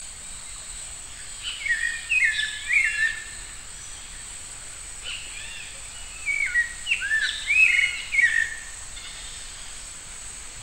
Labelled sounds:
Spectacled Thrush (Turdus nudigenis)
- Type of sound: song
- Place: Balneario Subucual, Sucre, Venezuela
- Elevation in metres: 0
- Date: 2003-07-30 16:30
- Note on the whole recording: ID certainty 90%. (Archiv. tape 174 side A track 32 seq. A)